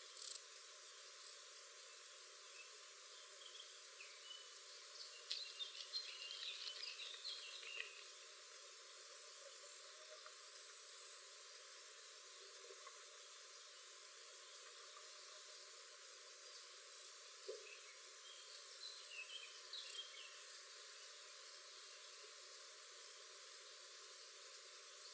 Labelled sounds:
Eurasian Blackcap (Sylvia atricapilla)
- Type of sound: song